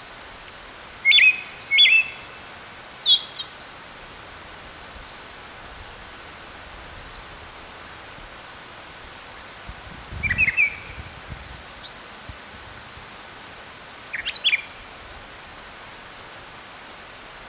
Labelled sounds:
Brown Thrasher (Toxostoma rufum)
- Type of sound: song